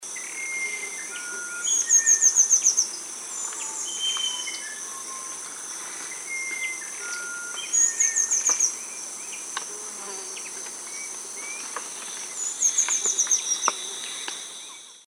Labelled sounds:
White-eyed Stipplethroat (Epinecrophylla leucophthalma)
- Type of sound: song
- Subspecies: leucophthalma
- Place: Reserva Extrativista Alto Juruá. Lago Ceará, Brazil
- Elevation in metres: 225
- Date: 1999-09-23 11:15